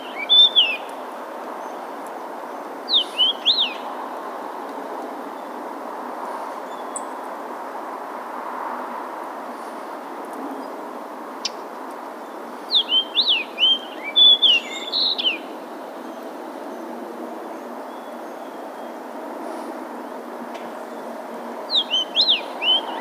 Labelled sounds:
Red Fox Sparrow (Passerella iliaca)